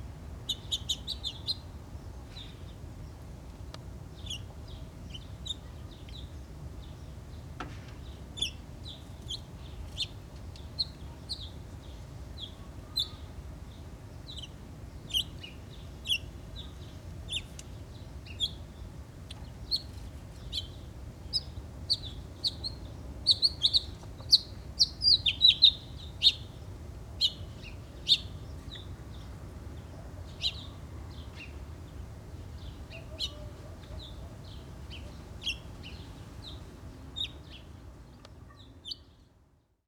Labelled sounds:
House Finch (Haemorhous mexicanus)
- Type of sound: song